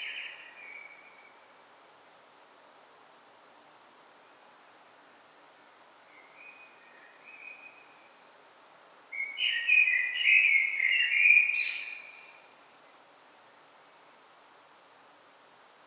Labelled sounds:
Common Blackbird (Turdus merula)
- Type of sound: song